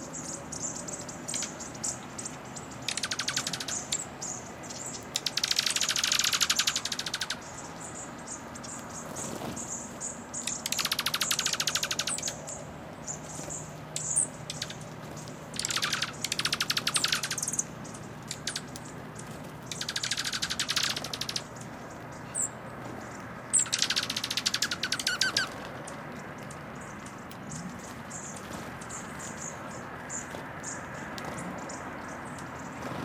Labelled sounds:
Dark-eyed Junco (Junco hyemalis)